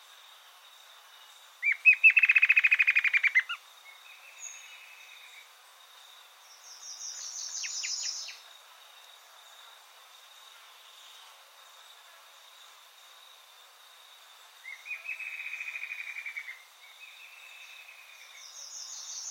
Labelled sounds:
Ash-throated Antwren (Herpsilochmus parkeri)
- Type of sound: song
- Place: Quebrada Mishquiyacu, Moyobamba, San Martin, Peru
- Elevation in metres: 1600
- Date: 2015-06-25 10:00
- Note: pair first responded to playback with calls and eventually began to sing